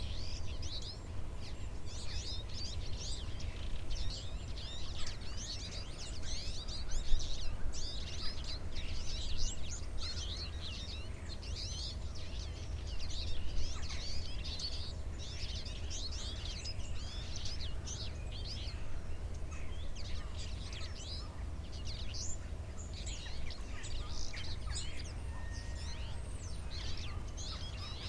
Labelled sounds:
Twite (Linaria flavirostris)
- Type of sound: song
- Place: Holywood, North Down, Northern Ireland, United Kingdom
- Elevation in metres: 30
- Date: 2015-03-19 14:00
- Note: Song from a group of three Twites perched at about 10m in bare Sycamore branches alongside Belfast Lough, Co. Down. The song is discordant, a limited range of notes that come across like 'white noise'. More than one voice is transmitting. In fact, it would be difficult to estimate how many birds are vocalising but I was able to confirm that all the racket came from three, although I do not know if all three were in the chorus. Certainly, at least two were. If there is a consistent theme to the song, it is the repetition of a rising twang. Phonetically, the rising note suggests 'whee': and is not dissimilar to the same component heard from flock calls. Overall, I felt that the song came closest to Siskin (certainly not Linnet) but without Siskin's high and scraping wheeze followed by a pause (that can be likened to a full stop in the delivery)